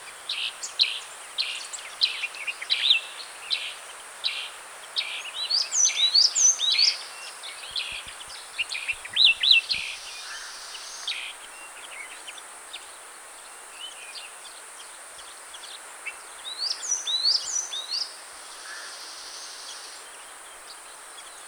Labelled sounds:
Cabanis's Bunting (Emberiza cabanisi)
- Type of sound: song